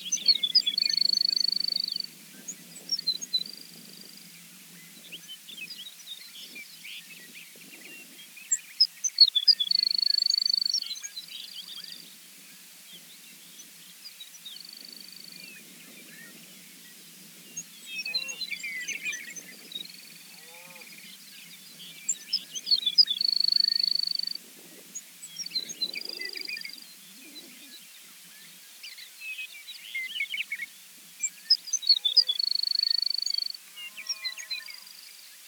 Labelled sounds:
Baird's Sparrow (Centronyx bairdii)
- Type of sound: song